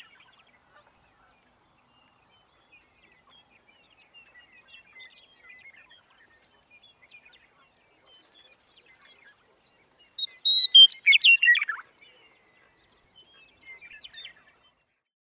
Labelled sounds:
Western Meadowlark (Sturnella neglecta)
- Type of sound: song